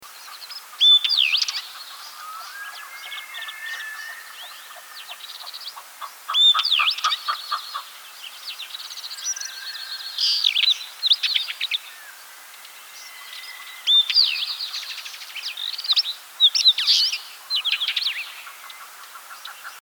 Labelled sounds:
Isabelline Wheatear (Oenanthe isabellina)
- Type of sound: song
- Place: Baga Bogt, Baruunbayan-Ulaan, Övörkhangai, Mongolia
- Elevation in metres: 2500
- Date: 2017-05-27 07:14